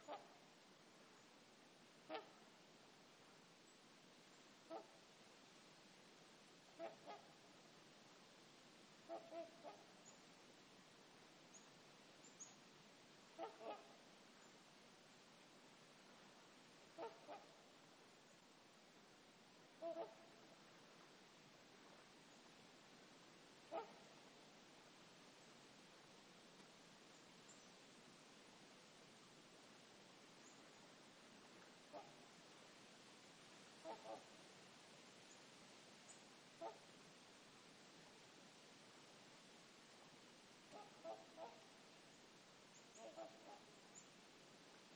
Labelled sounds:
Trumpeter Swan (Cygnus buccinator)
- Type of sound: call